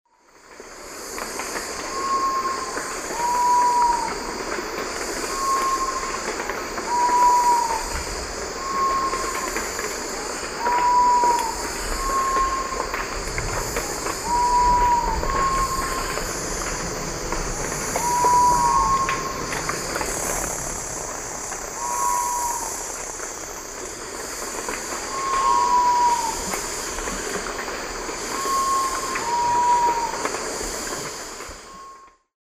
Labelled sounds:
Sapphire Quail-Dove (Geotrygon saphirina)
- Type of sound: song
- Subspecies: saphirina
- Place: Sucumbíos: 'La Selva Jungle Lodge', n bank Río Napo, Ecuador
- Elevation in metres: 220